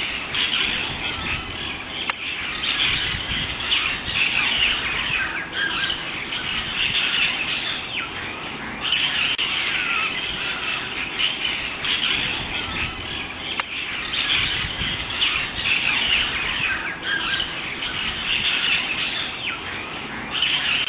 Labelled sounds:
Short-tailed Parrot (Graydidascalus brachyurus)
- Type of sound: song